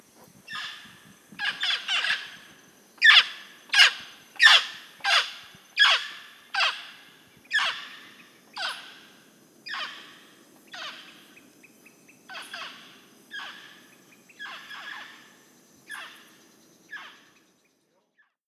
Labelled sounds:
Southern Mealy Amazon (Amazona farinosa)
- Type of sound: flight call
- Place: Reserva Natural La Isla Escondida, Orito, Putumayo, Colombia
- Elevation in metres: 850
- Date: 2018-12-30 17:00